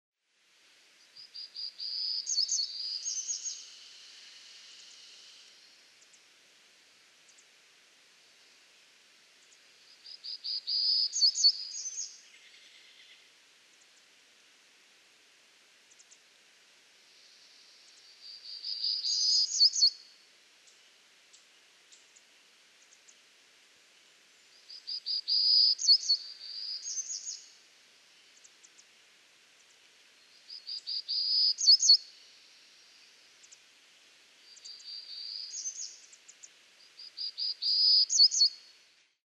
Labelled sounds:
Townsend's Warbler (Setophaga townsendi)
- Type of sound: song
- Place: Crow Creek road, Anchorage, Alaska, United States
- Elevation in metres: 90
- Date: 2016-06-03 10:30